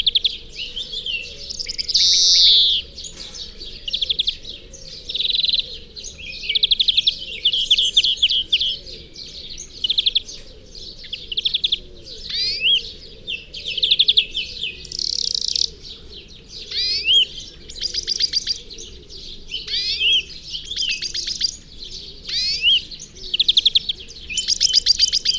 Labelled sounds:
European Greenfinch (Chloris chloris)